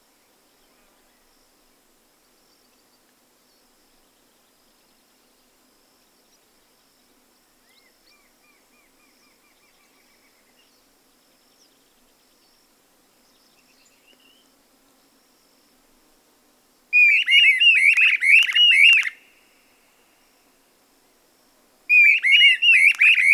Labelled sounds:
Streamer-tailed Tyrant (Gubernetes yetapa)
- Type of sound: canto